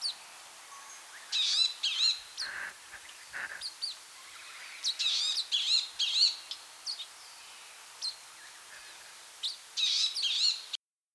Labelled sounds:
Palestine Sunbird (Cinnyris osea)